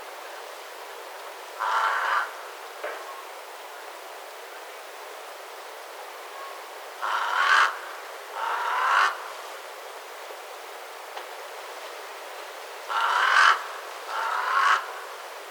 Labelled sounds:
Brown-necked Raven (Corvus ruficollis)
- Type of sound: call